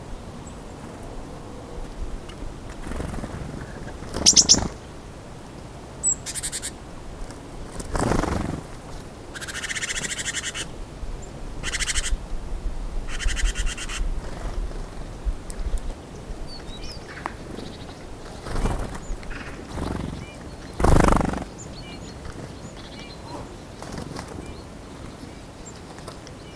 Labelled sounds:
Great Tit (Parus major)